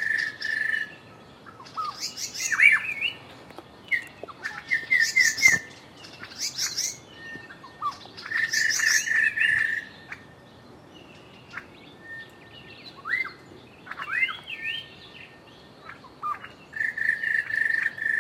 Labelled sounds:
Chorister Robin-Chat (Cossypha dichroa)
- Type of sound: song